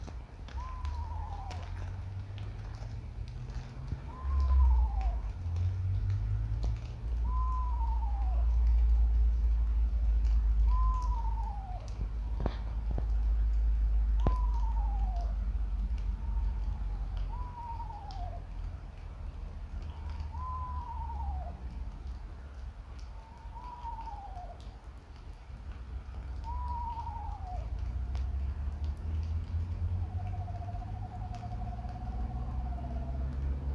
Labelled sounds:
Eastern Screech Owl (Megascops asio)
- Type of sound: song
- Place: Moore Township (near Bath), Northampton County, Pennsylvania, United States
- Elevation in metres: 200
- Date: 2020-01-14 19:30
- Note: 2 birds, one much farther away. First responded within about 1 minute to playback; second appeared to have responded to first. First sounded about 20 yards away low in brushy forest. Second may have been 100 yards or more distant